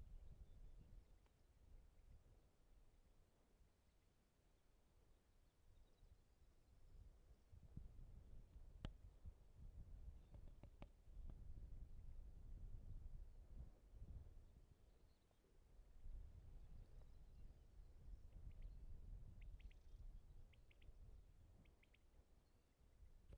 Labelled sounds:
Common Quail (Coturnix coturnix)
- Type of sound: song